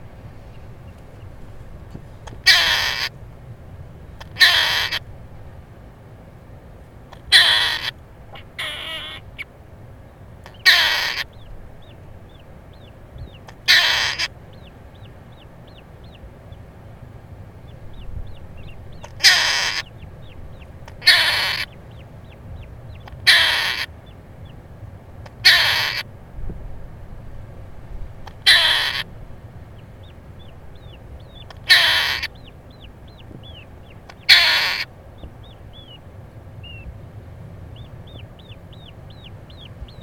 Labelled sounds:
European Storm Petrel (Hydrobates pelagicus)
- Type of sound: call
- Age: adult, juvenile
- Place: Arrondissement de Brest (near Le Conquet), Finistere, Brittany, France
- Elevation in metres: 0
- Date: 2022-08-05 00:33